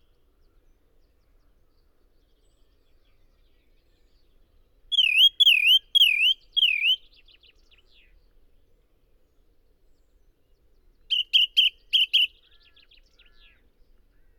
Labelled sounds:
Song Thrush (Turdus philomelos)
- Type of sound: song